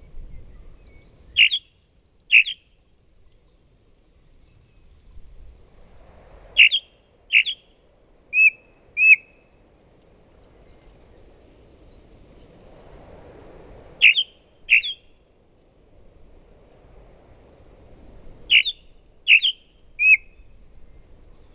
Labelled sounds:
Ring Ouzel (Turdus torquatus)
- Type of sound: song